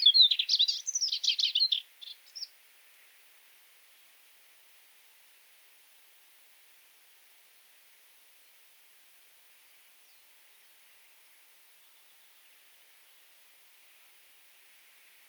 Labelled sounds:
Melodious Warbler (Hippolais polyglotta)
- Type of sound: song